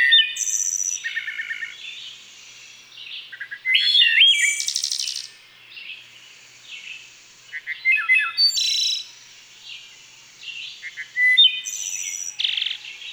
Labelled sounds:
Wood Thrush (Hylocichla mustelina)
- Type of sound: dawn song